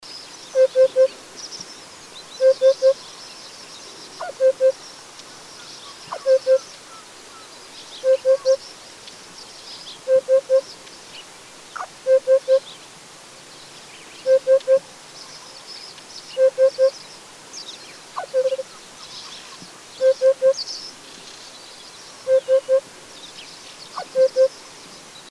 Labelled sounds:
Eurasian Hoopoe (Upupa epops)
- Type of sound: song
- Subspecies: saturata
- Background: Rock Sparrow (Petronia petronia), Vega Gull (Larus vegae)
- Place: Telmen Nuur, Mongolia
- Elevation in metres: 2170
- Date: 2013-05-28 08:00